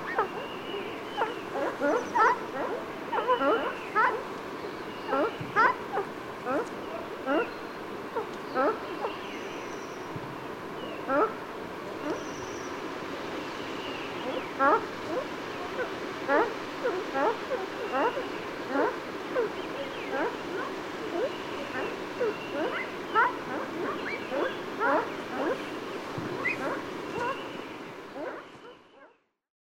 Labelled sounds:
Tibetan Eared Pheasant (Crossoptilon harmani)
- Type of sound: call